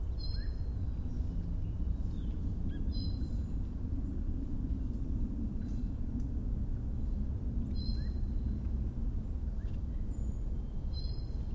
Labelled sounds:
Brown-backed Solitaire (Myadestes occidentalis)
- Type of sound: call
- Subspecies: occidentalis
- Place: Mex DF entrance Desierto de los Leones, Mexico
- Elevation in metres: 2900
- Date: 2015-11-12 08:00